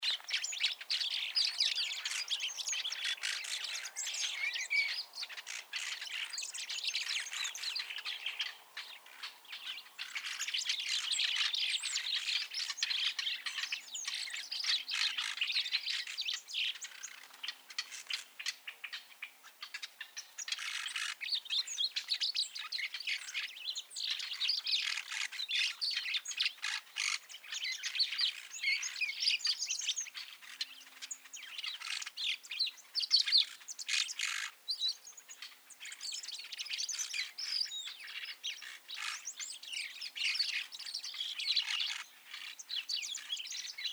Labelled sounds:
Lark Sparrow (Chondestes grammacus)
- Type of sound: song
- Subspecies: strigatus
- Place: Rodeo, Hidalgo County, New Mexico, United States
- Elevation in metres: 1200
- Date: 2008-12-21 09:30
- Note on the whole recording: wintering birds, chorus of growling song, cut No 7